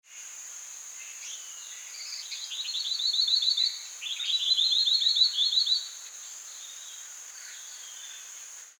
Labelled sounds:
Red-bellied Paradise Flycatcher (Terpsiphone rufiventer)
- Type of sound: song
- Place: Kirimia, Semuliki National Park, Bundibugyo, Western Region, Uganda
- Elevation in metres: 700
- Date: 2015-03-09 11:37
- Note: Same individual featured in XC288317. Habitat: primary evergreen forest